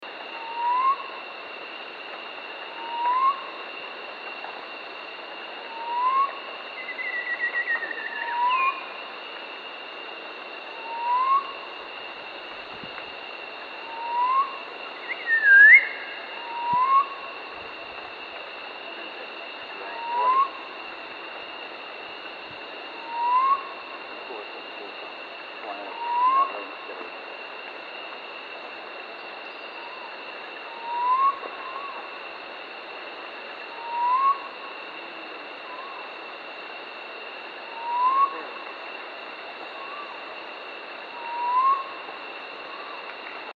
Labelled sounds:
Philippine Oriole (Oriolus steerii)
- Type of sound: song
- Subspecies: samarensis
- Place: Mindanao: Bislig; PICOP, Philippines
- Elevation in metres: 100
- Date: 2010-04-18